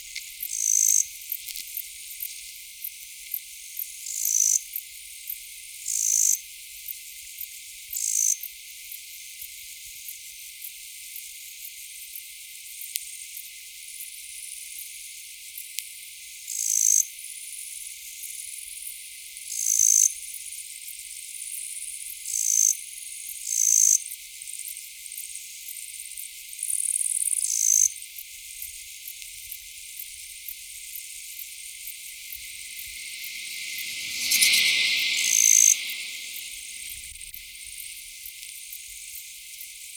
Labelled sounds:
Upland Green Bush-cricket (Tettigonia cantans)
- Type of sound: calling song
- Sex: male
- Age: adult
- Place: Sofija, Umg. Rila-Kloster (23° 14' E, 42° 8' N), elev. 800 m, coll. K.-G. & M. Heller, location: loc_HEL01027, Bulgaria
- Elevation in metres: 800
- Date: 2001-07-21 18:00
- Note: original filename: TTCA0101.wav, im Hintergrund Tett. viridissima, Pholidoptera aptera